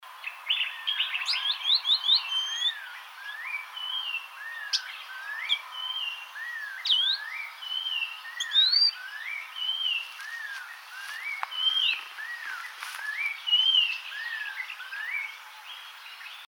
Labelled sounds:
Oriole Warbler (Hypergerus atriceps)
- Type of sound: song
- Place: Coagri, Quinhámel, Biombo, Guinea-Bissau
- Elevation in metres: 10
- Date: 2020-02-15 08:00